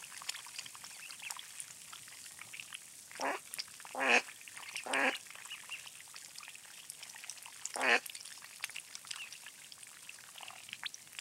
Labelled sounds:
Mallard (Anas platyrhynchos)
- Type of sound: call